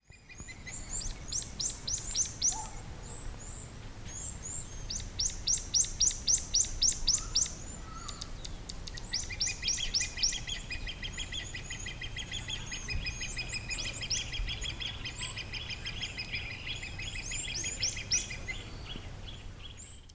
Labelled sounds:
Tawny-flanked Prinia (Prinia subflava)
- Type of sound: alarm call, song
- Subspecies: affinis
- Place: Chaminuka Lodge, Central Province, Zambia
- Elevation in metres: 1100
- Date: 2013-03-09 15:00